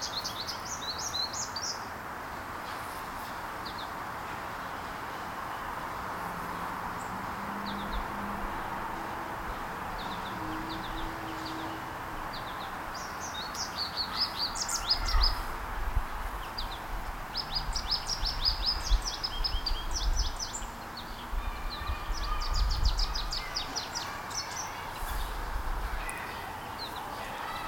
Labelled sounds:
American Goldfinch (Spinus tristis)